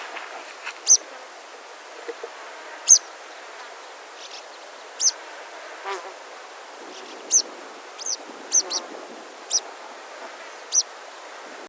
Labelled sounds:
Eastern Yellow Wagtail (Motacilla tschutschensis)
- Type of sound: flight call
- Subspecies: macronyx
- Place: Khalkhgol delta, Buir Nuur, Khalkhgol, Dornod, Mongolia
- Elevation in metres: 600
- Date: 2019-07-17 13:00